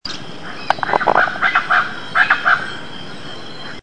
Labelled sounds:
East Brazilian Chachalaca (Ortalis araucuan)
- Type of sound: song
- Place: Pernambuco, Pombos, Mata da Ronda, Brazil
- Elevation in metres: 368
- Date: 2005-10-10